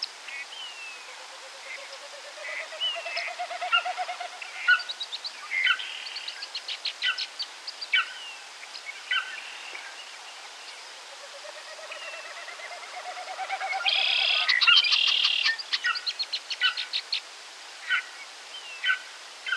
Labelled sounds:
Golden Eagle (Aquila chrysaetos)
- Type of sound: call